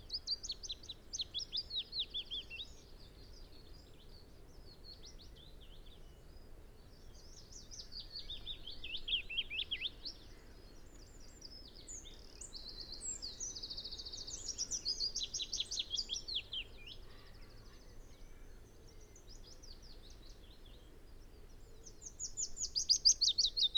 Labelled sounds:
Willow Warbler (Phylloscopus trochilus)